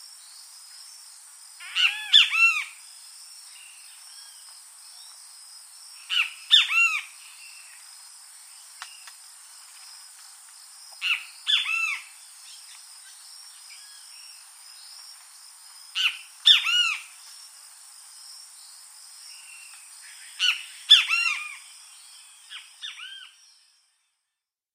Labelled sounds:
Great Kiskadee (Pitangus sulphuratus)
- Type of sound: song
- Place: Reserva Ecológica de Guapi Açu (REGUA), RJ, Brazil
- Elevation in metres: 30
- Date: 2015-08-30 11:00